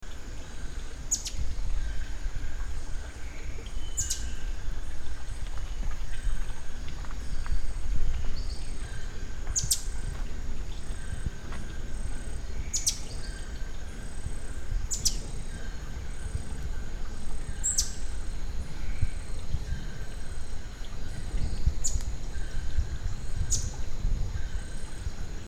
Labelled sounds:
Tawny-crested Tanager (Tachyphonus delatrii)
- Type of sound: call
- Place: El canon del Rio Claro, Antioquia, Colombia
- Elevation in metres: 600
- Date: 2008-02-04 08:25
- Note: Great birds!